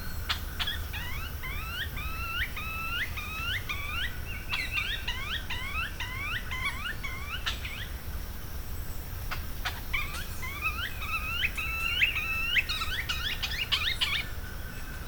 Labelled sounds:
Northern Barred Woodcreeper (Dendrocolaptes sanctithomae)
- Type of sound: song